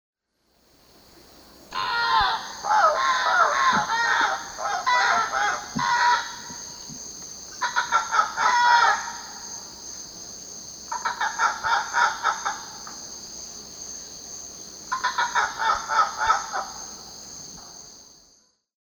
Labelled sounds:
Red-throated Caracara (Ibycter americanus)
- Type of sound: call
- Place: Sucumbíos: 'La Selva Jungle Lodge', n bank Río Napo, Ecuador
- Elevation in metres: 220